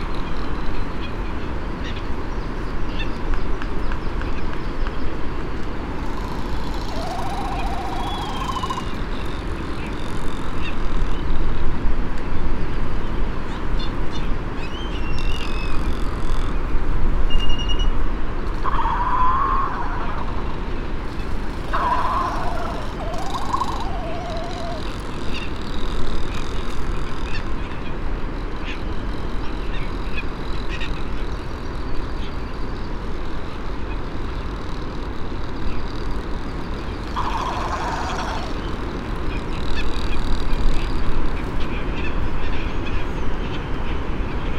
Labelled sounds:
Great Frigatebird (Fregata minor)